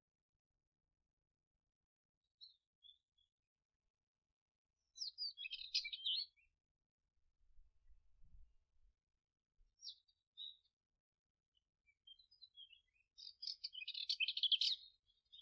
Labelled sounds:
Dartford Warbler (Curruca undata)